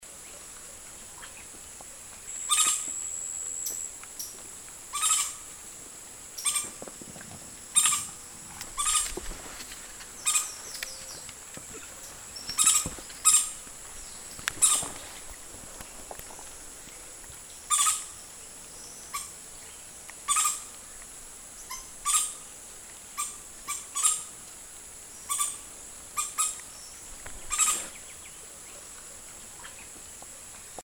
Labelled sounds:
Crimson-crested Woodpecker (Campephilus melanoleucos)
- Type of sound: call
- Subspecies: melanoleucos
- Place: Caño Lagunilla - Morelia, Caquetá, Colombia
- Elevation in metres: 240
- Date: 2021-03-14 10:30